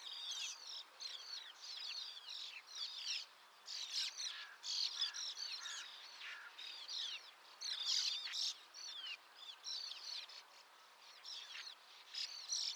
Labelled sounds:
Sand Martin (Riparia riparia)